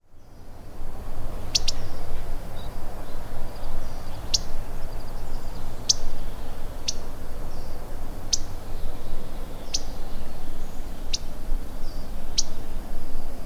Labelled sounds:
Varied Bunting (Passerina versicolor)
- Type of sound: call
- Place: Montosa Canyon, Santa Rita Mtns, Santa Cruz County, Arizona, United States
- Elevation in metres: 1300
- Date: 2021-07-20 08:17